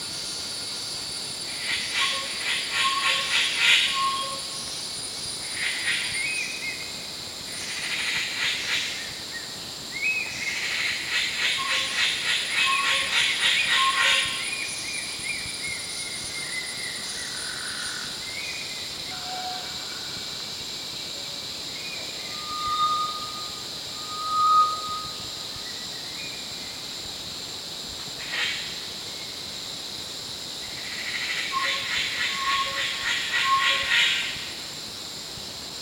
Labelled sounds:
Bornean Black Magpie (Platysmurus aterrimus)
- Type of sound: call, wingbeats
- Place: Rainforest Discovery Centre, Sandakan, Sabah, Malaysia
- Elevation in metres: 90
- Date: 1982-12-27 10:45